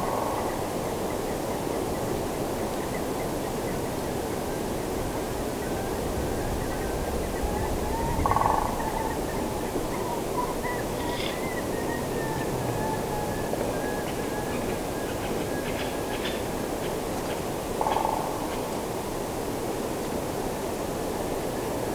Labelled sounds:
Gyrfalcon (Falco rusticolus)
- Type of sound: song